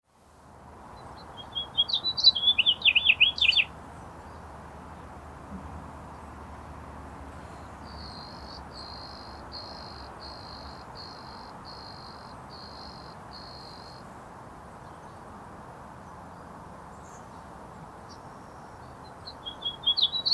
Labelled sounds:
House Finch (Haemorhous mexicanus)
- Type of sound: song
- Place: Calgary, Rocky View County, Alberta, Canada
- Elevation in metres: 1100
- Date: 2022-07-16 06:45
- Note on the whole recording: Rather heavy noice reduction due to traffic on nearby highway